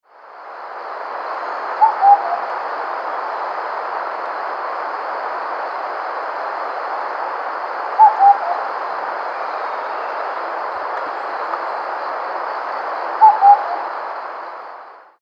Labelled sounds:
Sulawesi Cuckoo (Cuculus crassirostris)
- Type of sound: call
- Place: Lore Lindu National Park, Sulawesi, Indonesia
- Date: 1999-09-13